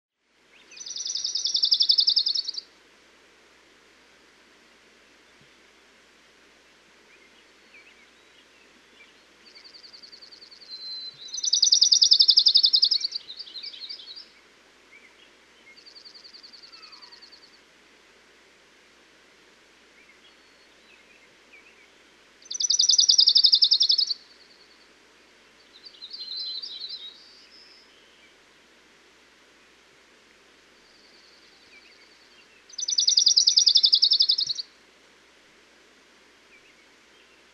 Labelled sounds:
Myrtle Warbler (Setophaga coronata)
- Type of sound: song
- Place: Healy, Denali, Alaska, United States
- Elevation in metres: 420
- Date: 2016-06-07 05:30